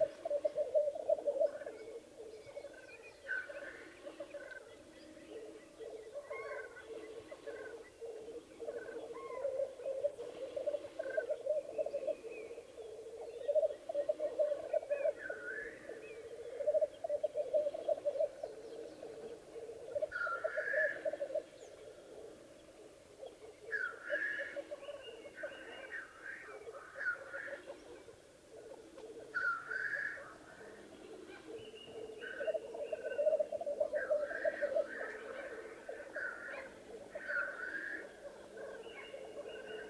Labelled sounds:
Black Grouse (Lyrurus tetrix)
- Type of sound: lekking/play